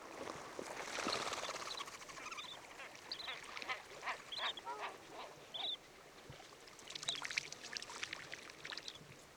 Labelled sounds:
Kentish Plover (Charadrius alexandrinus)
- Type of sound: flight call, rapidfire
- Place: Tsagaan Burgaasanii Hüryee, Zereg, Khovd, Mongolia
- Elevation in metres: 1100
- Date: 2022-09-02 17:30